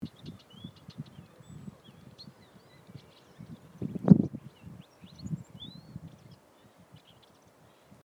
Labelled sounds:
Subalpine Warbler (Sylvia cantillans)
- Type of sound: call, subsong
- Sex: male
- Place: Bound Skerries Seafoods (near Out Skerries), Shetland Islands, Scotland, United Kingdom
- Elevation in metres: 0
- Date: 2022-05-20 14:30
- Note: Calls and some subsong from vagrant first-summer Western Subalpine Warbler in garden